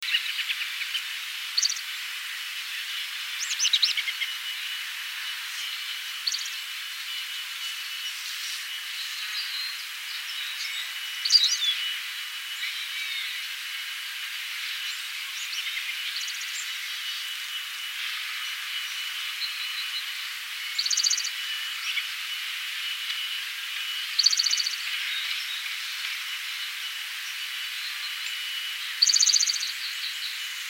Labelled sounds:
Spotted Towhee (Pipilo maculatus)
- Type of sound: song
- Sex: male
- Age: adult
- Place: Willamette Bluff, North Portland, Multnomah County, Oregon, United States
- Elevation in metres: 50
- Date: 2019-04-03 12:08